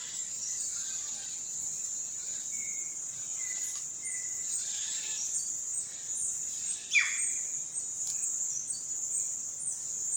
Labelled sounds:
Black-chested Jay (Cyanocorax affinis)
- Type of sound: song